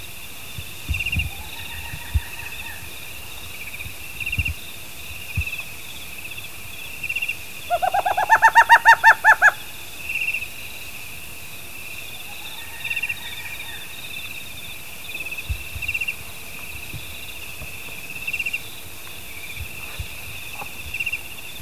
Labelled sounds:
Koepcke's Screech Owl (Megascops koepckeae)
- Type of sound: song